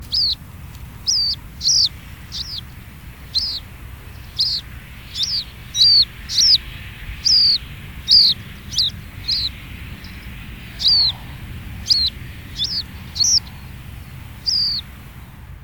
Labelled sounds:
Mediterranean Short-toed Lark (Alaudala rufescens)
- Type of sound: call
- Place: Isla de Lanzarote (near Tías), Las Palmas, Canarias, Spain
- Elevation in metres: 40
- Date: 2017-01-03 07:00